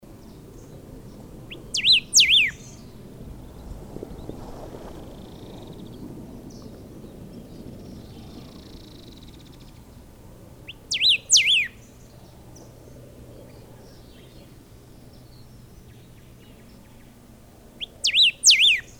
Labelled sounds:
Golden-billed Saltator (Saltator aurantiirostris)
- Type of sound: song
- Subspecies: aurantiirostris
- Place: Salta: El Churcal, Tin Tin, PN Cardones, Argentina
- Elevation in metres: 2855
- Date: 2019-11-18 07:25